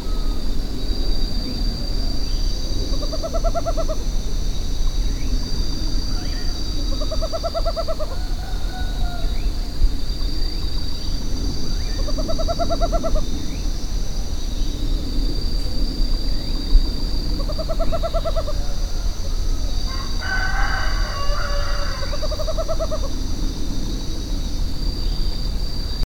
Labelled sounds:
Tropical Screech Owl (Megascops choliba)
- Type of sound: song